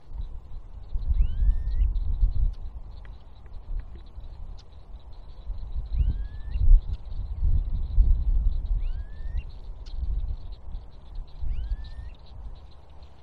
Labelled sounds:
Smooth-billed Ani (Crotophaga ani)
- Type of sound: call
- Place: Loxahatchee NWR, Palm Beach County, Florida, United States
- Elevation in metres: 10
- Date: 2016-04-26 17:28
- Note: Bird was sitting about 30 yards away in swampy grasslands. The bird was calling from a bush about 10 feet tall